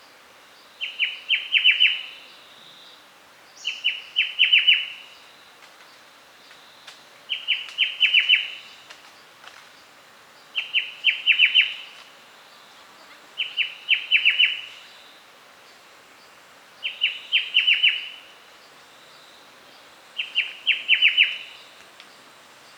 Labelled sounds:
Blyth's Shrike-babbler (Pteruthius aeralatus)
- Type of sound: song